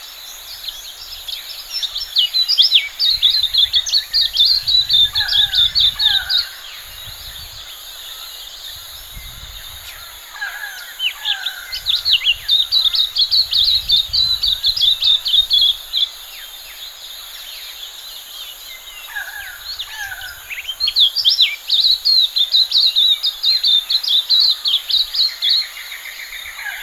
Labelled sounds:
Silvereye (Zosterops lateralis)
- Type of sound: song